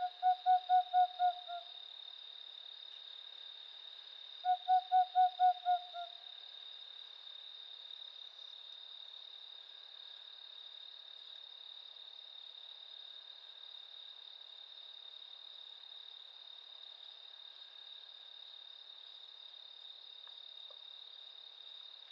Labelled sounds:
Whiskered Screech Owl (Megascops trichopsis)
- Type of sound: song